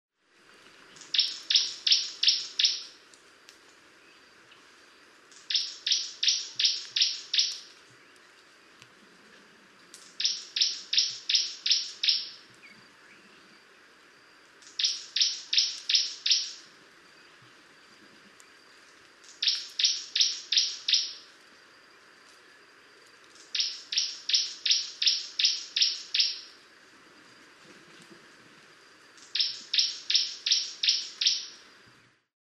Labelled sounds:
Green-backed Camaroptera (Camaroptera brachyura)
- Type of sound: song
- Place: Kurisa Moya, Tzaneen, Limpopo, South Africa
- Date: 2013-02-06 06:00